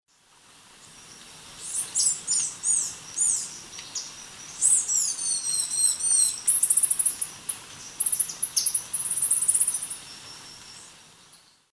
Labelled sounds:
Glistening-green Tanager (Chlorochrysa phoenicotis)
- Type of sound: alarm call, begging call, call
- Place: Esmeraldas: San Vicente Alto, Cordillera de Lachas, Cotacachi-Cayapas Ecological Reserve, Ecuador
- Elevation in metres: 1750
- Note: Moore et al. 2013: Bird Sounds of Ecuador DVD Agitated calls of adults, begging calls of a dependent juvenile, and alarm calls (twitter) before and after take-off